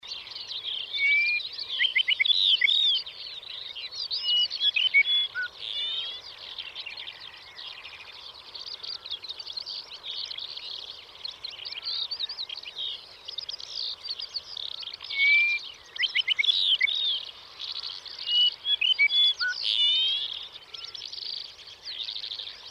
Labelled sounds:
Dupont's Lark (Chersophilus duponti)
- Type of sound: song
- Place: Alfés, el Segrià, Catalunya, Spain
- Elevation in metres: 220
- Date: 2024-04-14 07:00